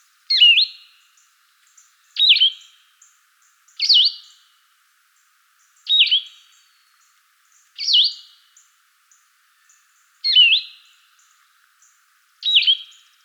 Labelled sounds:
Blue-headed Vireo (Vireo solitarius)
- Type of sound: song
- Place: Kettle Moraine State Park, South Unit, Waukesha Co., Wisconsin, United States
- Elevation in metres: 270
- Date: 2010-04-18 11:00